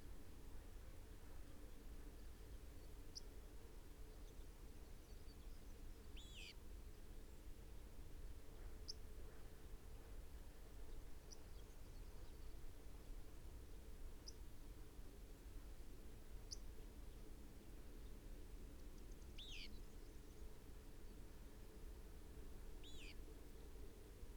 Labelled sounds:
Corn Bunting (Emberiza calandra)
- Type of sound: call